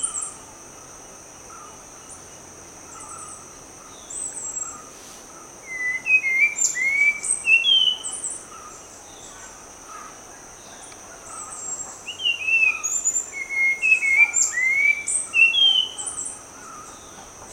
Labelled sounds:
Spot-winged Thrush (Geokichla spiloptera)
- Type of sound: song